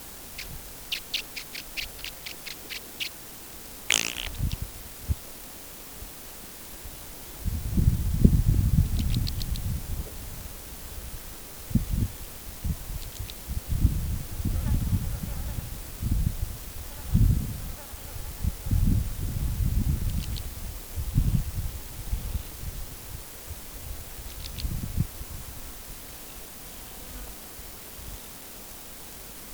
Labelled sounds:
Sphingonotus insularis
- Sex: male
- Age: adult
- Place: Socotra, Momi, Zeflh, Yemen
- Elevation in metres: 420
- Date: 2010-11-02 12:29
- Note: RecRF10183